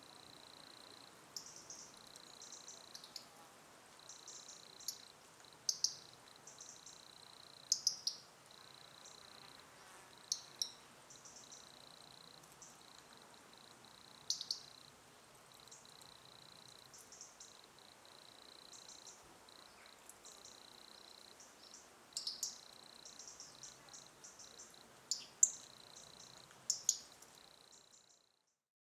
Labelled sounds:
European Robin (Erithacus rubecula)
- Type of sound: call